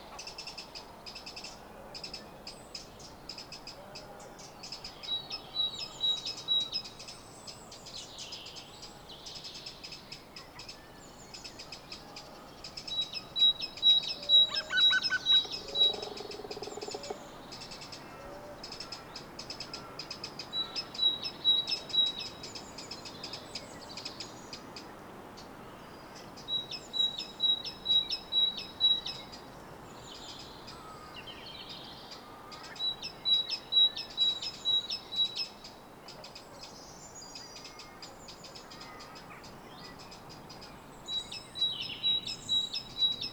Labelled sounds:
European Green Woodpecker (Picus viridis)